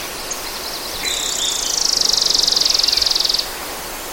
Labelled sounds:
Buff-barred Warbler (Phylloscopus pulcher)
- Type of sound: song
- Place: Mengbi Shan, Maerkang-Balangshan highway, Sichuan, China
- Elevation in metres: 4100
- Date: 2015-06-03 08:30